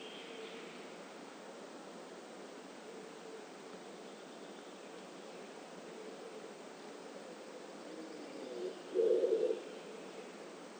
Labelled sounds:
Common Wood Pigeon (Columba palumbus)
- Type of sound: song